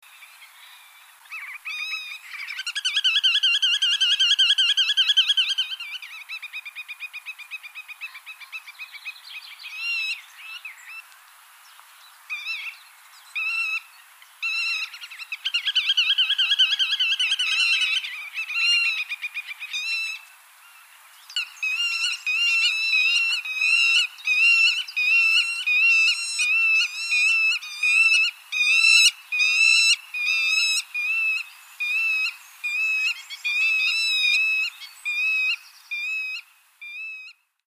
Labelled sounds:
Black-tailed Godwit (Limosa limosa)
- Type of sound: call, flight call, song
- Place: Laarne, East Flanders, Flemish Region, Belgium
- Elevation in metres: 10
- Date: 2013-05-03 16:00
- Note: Locatie: Kalkense Meersen, vleigerkeswei, grasland met depressie